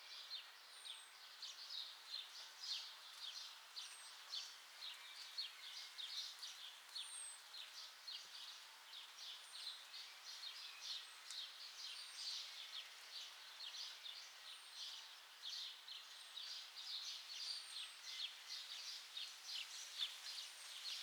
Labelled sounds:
Common Blackbird (Turdus merula)
- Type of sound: call
- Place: Leszno, Leszno, Wielkopolskie, Poland
- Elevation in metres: 100
- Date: 2020-06-21 11:05